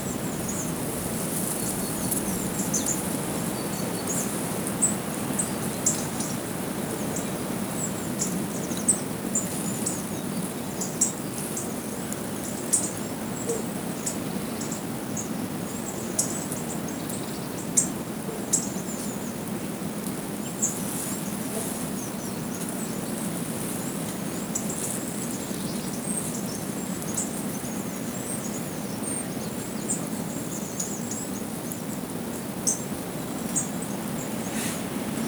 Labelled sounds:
Hawfinch (Coccothraustes coccothraustes)
- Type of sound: call